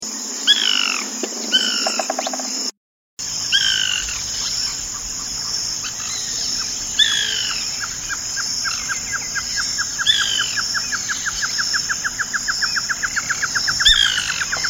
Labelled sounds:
White Woodpecker (Melanerpes candidus)
- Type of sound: call
- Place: Near Trinidad, along the road to Santa Cruz, Beni, Bolivia
- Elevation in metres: 125
- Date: 1997-02-18